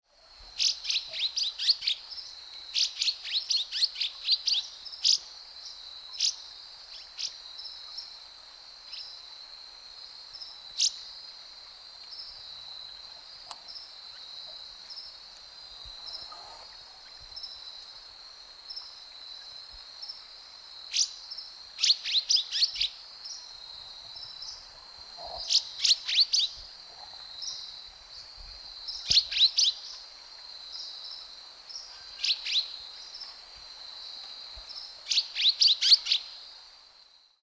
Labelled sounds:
Southern Rough-winged Swallow (Stelgidopteryx ruficollis)
- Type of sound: call, song
- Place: Caiapônia, Goiás, Brazil
- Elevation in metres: 750
- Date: 2015-06-05 10:30